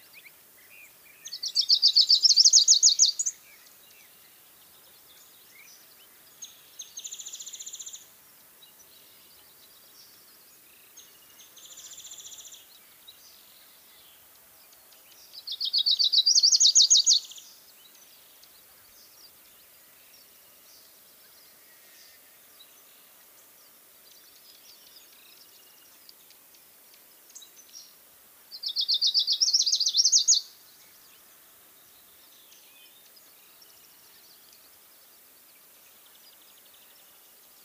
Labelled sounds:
Lucy's Warbler (Leiothlypis luciae)